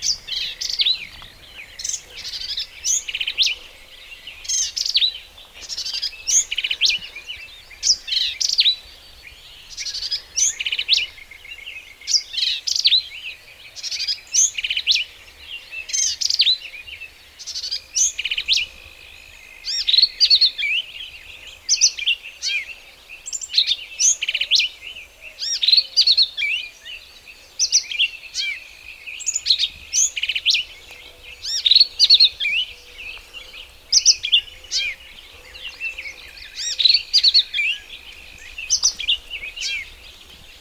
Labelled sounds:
Black-capped Vireo (Vireo atricapilla)
- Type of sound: song